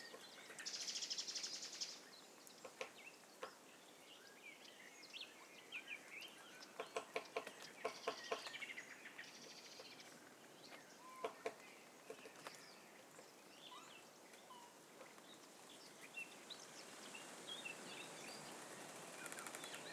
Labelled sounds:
Great Spotted Woodpecker (Dendrocopos major)
- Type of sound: call